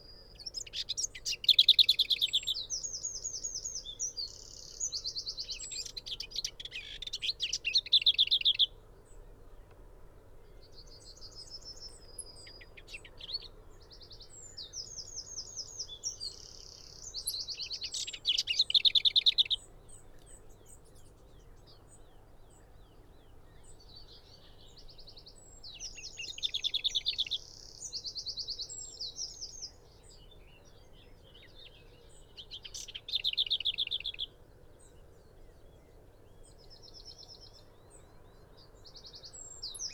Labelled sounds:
Lesser Whitethroat (Curruca curruca)
- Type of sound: song